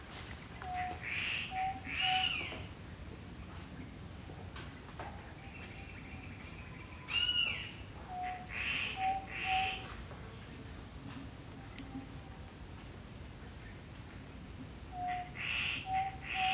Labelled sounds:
Fluffy-backed Tit-Babbler (Macronus ptilosus)
- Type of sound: call, song
- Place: Klias Forest Reserve, Sabah, Borneo, Malaysia
- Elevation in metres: 30
- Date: 2022-11-03 07:35
- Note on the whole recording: No filtering or other modification to recording